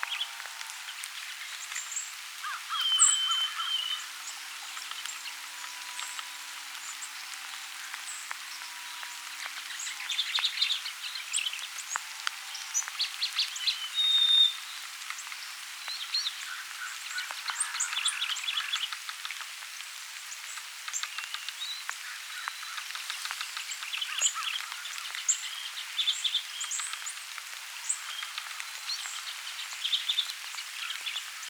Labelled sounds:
Harris's Sparrow (Zonotrichia querula)